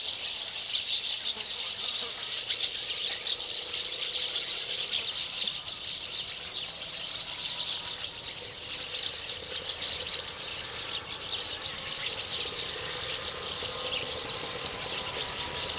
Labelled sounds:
Rosy Starling (Pastor roseus)
- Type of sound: call